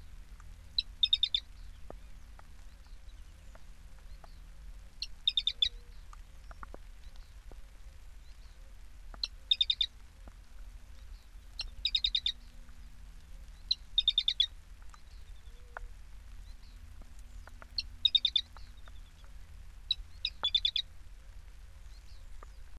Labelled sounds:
Grey-breasted Crake (Laterallus exilis)